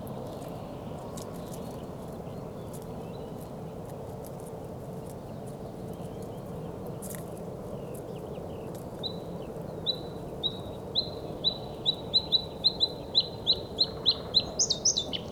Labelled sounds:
Bluethroat (Luscinia svecica)
- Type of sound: song